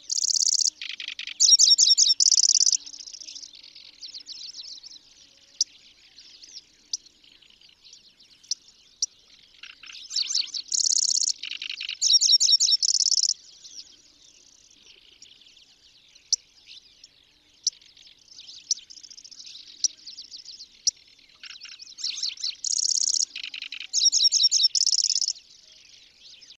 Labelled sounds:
Pallas's Grasshopper Warbler (Helopsaltes certhiola)